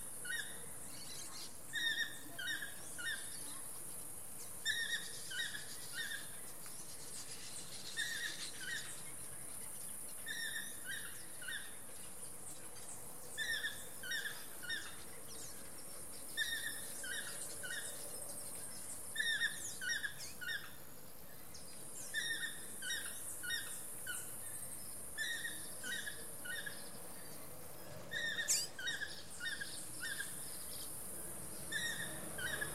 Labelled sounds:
Yellow-throated Toucan (Ramphastos ambiguus)
- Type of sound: song